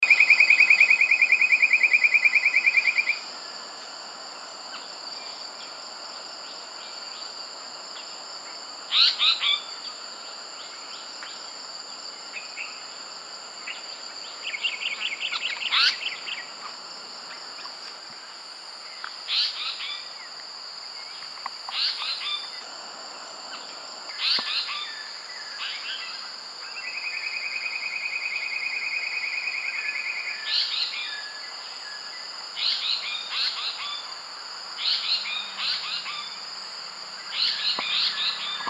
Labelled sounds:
Blyth's Paradise Flycatcher (Terpsiphone affinis)
- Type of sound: call, song
- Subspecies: procera
- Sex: male
- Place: Simeulue Timur, Kabupaten Simeulue, Aceh, Indonesia
- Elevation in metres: 20
- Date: 2019-09-02 07:32